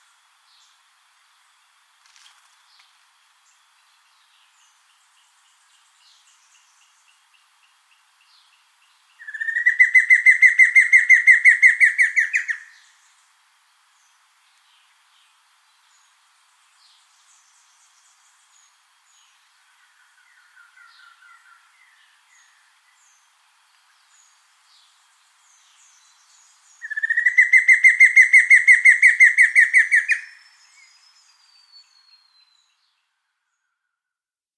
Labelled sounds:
Giant Antshrike (Batara cinerea)
- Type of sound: song